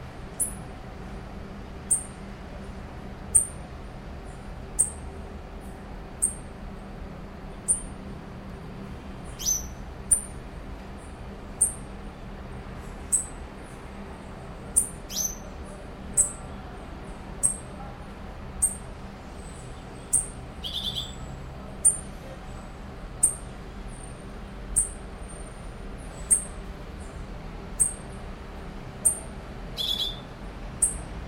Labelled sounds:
Violaceous Euphonia (Euphonia violacea)
- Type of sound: call
- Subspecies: aurantiicollis
- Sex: female
- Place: Botafogo, Rio de Janeiro, Brazil
- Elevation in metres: 20
- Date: 2017-06-30 07:00
- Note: Bird eating at feeder